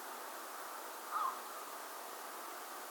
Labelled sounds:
Eurasian Bittern (Botaurus stellaris)
- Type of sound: nocturnal flight call
- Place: Enschede, Overijssel, Netherlands
- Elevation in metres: 40
- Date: 2022-08-02 01:30
- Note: Nocmig, single call. LPF 0.5 kHz to filter backgroud noise